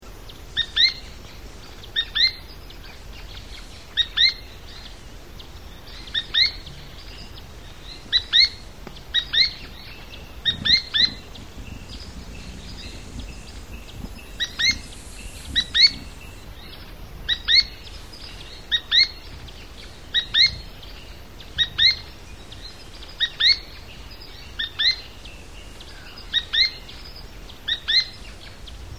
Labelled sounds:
Azara's Spinetail (Synallaxis azarae)
- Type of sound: song
- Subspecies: azarae
- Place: Chojña Khota, second lower camp; near Inquisivi, La Paz, Bolivia
- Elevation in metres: 2850
- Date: 1993-12-10 5:40